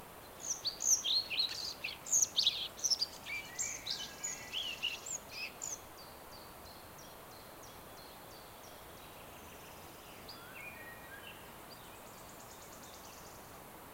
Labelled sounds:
European Pied Flycatcher (Ficedula hypoleuca)
- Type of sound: song
- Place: Dubrava, Brescki rajon, Brest Region, Belarus
- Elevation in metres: 160
- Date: 2022-05-05 10:36